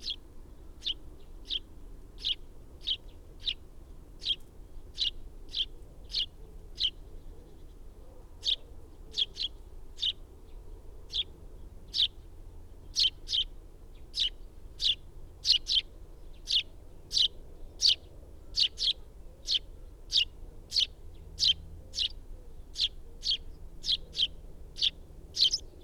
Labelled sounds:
Eurasian Tree Sparrow (Passer montanus)
- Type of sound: call